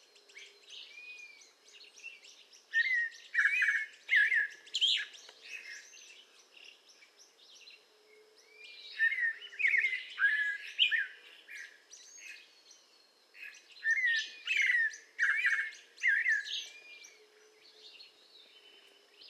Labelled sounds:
Rufous-backed Thrush (Turdus rufopalliatus)
- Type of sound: song